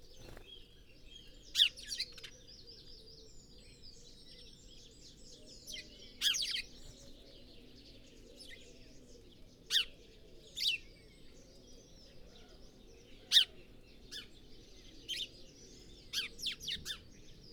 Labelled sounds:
House Sparrow (Passer domesticus)
- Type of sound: call